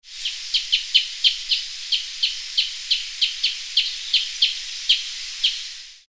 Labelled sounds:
Brazilian Tanager (Ramphocelus bresilia)
- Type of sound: call
- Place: Praia do Felix, Ubatuba, Sao Paulo, Brazil
- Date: 2004-02-15